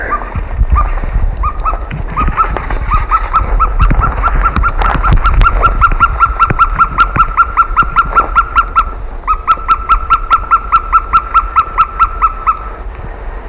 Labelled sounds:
Blackish Tapaculo (Scytalopus latrans)
- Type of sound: song
- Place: Yanacocha Reserve, Pichincha, Ecuador
- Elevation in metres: 3500
- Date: 1996-11-10